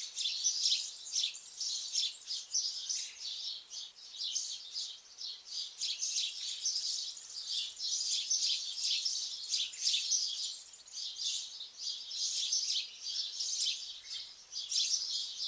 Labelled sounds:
House Sparrow (Passer domesticus)